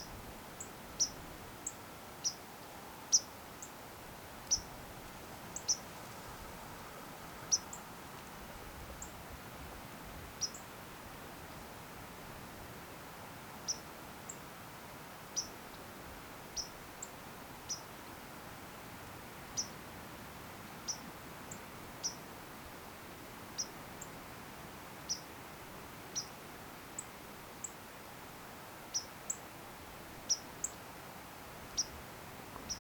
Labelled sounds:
Swamp Sparrow (Melospiza georgiana)
- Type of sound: call